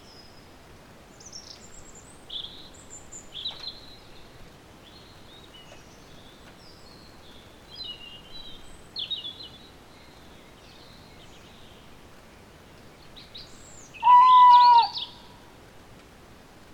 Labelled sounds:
Tawny Owl (Strix aluco)
- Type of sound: song